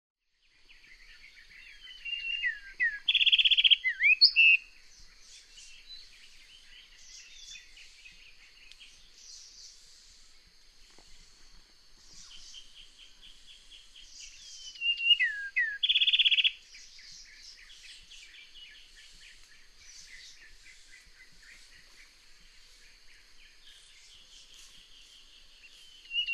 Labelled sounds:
Mountain Yellow Warbler (Iduna similis)
- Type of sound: song
- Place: Ruhija, Bwindi Impenetrable Forest, Kisoro, Western Region, Uganda
- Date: 2022-06-29 15:00